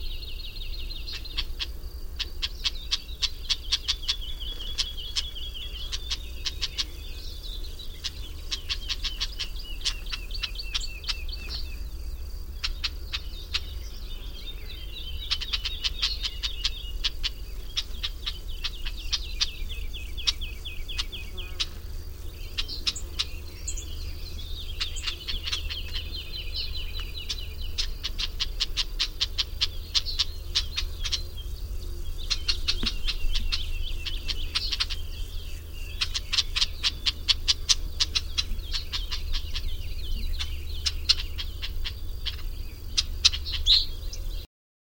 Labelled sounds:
Woodchat Shrike (Lanius senator)
- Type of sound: call